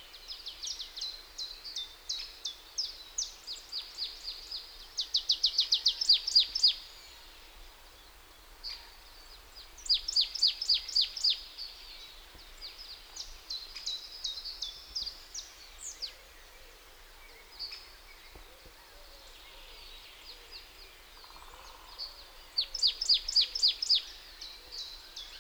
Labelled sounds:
Marsh Tit (Poecile palustris)